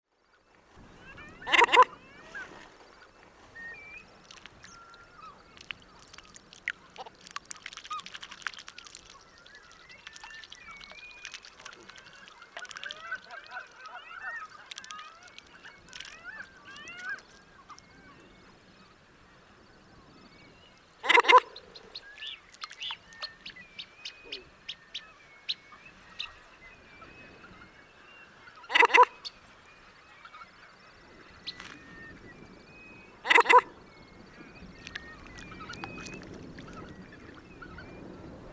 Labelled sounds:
Baikal Teal (Sibirionetta formosa)
- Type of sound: call
- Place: Lena Delta -- Ross's Gull breeding island, Sakha Republic, Russian Federation
- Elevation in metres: 0
- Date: 2017-06-30 13:30
- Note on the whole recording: Natural vocalization; calls from the same male as in XC380274, given about 45 minutes after that recording and after the bird had flown a short distance to another point in the pool. In this recording the bird was actively foraging, but also moving more rapidly than in previous cuts. Just after the end of the recording the bird flew off, silently. eBird list here